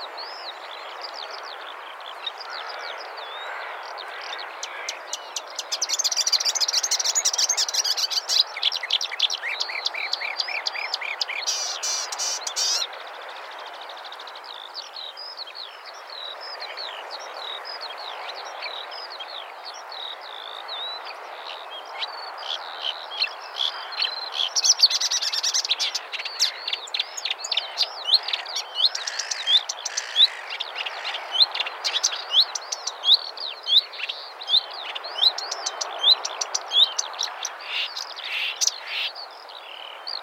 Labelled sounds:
Marsh Warbler (Acrocephalus palustris)
- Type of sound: song